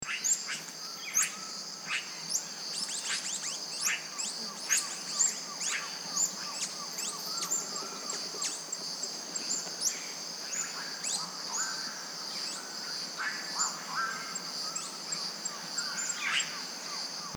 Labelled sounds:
Saw-billed Hermit (Ramphodon naevius)
- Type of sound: call, song
- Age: adult
- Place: Reserva Biológica do Tinguá, Nova Iguaçu, RJ, Brazil
- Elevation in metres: 170
- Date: 2020-10-07 16:00